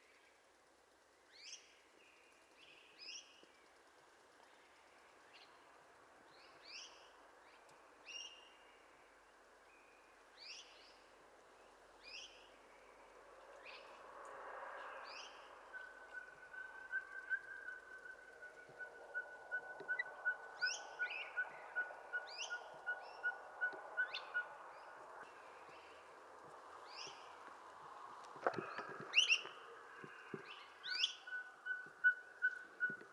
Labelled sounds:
Nutting's Flycatcher (Myiarchus nuttingi)
- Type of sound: dawn song